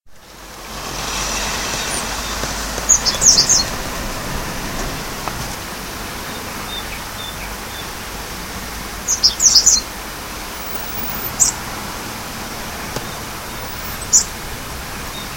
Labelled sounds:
Black-faced Grassquit (Melanospiza bicolor)
- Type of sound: song
- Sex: male
- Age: juvenile
- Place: Aruba, Netherlands Antilles, Netherlands
- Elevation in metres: 0
- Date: 2014-05-13 09:00
- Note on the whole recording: a juvenil male singing near the beach. on shrub in dry area of the island. It is a residente species in Aruba